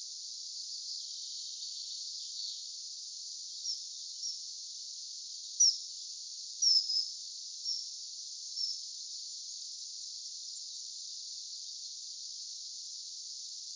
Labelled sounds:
Common Kingfisher (Alcedo atthis)
- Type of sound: call